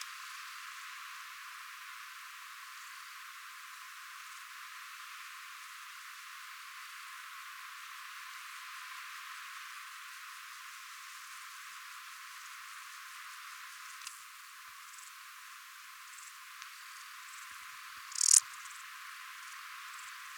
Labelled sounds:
Stal's Saddle Bush-cricket (Lluciapomaresius stalii)
- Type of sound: calling song
- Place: Avila, Puerto de Serranillos, Spain
- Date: 1984-08-14 14:23